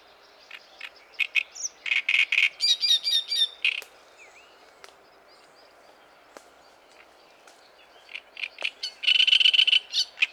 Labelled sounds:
Great Reed Warbler (Acrocephalus arundinaceus)
- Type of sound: song